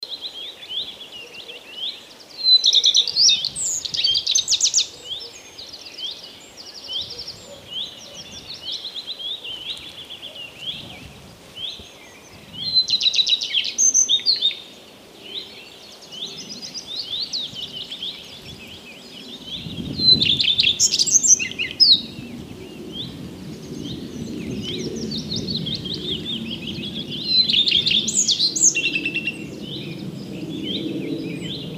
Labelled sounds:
Common Redstart (Phoenicurus phoenicurus)
- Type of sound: song
- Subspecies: phoenicurus
- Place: Kampina, Boxtel, Netherlands
- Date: 2010-05-15 11:00
- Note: male seen, same bird as 61894xc